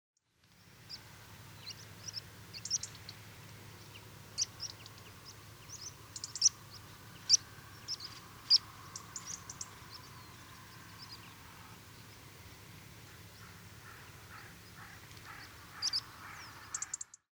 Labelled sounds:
Meadow Pipit (Anthus pratensis)
- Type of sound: flight call
- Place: Ossenisse, Hulst, Zeeland, Netherlands
- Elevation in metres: 0
- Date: 2020-10-09 08:40